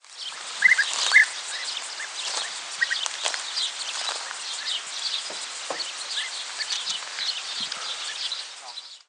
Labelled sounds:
European Bee-eater (Merops apiaster)
- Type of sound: call, flight call
- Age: adult
- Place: Aman Kutan, Kashkadarya Province, Uzbekistan
- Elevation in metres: 1600
- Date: 2015-05-27 10:30